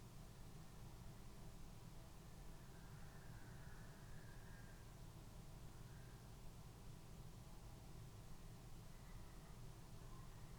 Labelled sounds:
Tawny Owl (Strix aluco)